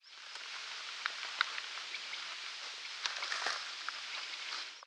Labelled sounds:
Common Quail (Coturnix coturnix)
- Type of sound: call
- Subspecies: africana
- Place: above Mvouni, Grand Comoro, Comoros
- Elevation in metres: 1300
- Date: 2012-11-08 11:00